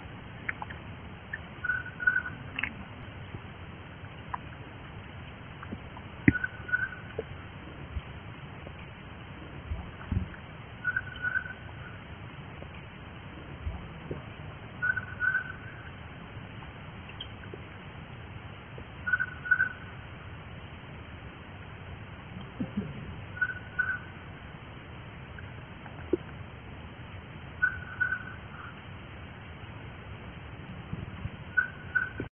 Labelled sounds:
Mountain Scops Owl (Otus spilocephalus)
- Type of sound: call